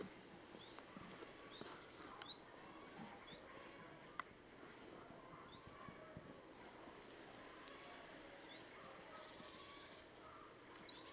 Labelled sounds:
Yellow-browed Warbler (Phylloscopus inornatus)
- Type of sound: call
- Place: Armorique Natural Regional Park (near Ouessant), Finistère, Bretagne, France
- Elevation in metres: 30
- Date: 2018-11-01 09:00